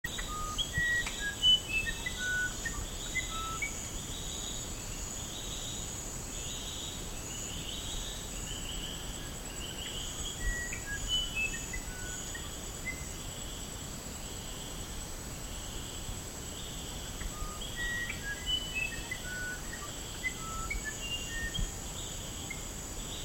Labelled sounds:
Musician Wren (Cyphorhinus arada)
- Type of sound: song
- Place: Manacapuru, Amazonas, Brazil
- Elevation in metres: 40
- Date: 2012-11-02 10:00